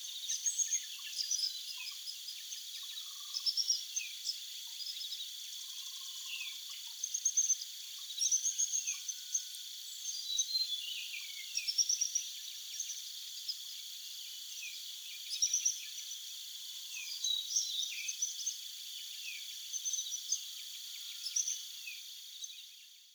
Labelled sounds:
Grey-breasted Prinia (Prinia hodgsonii)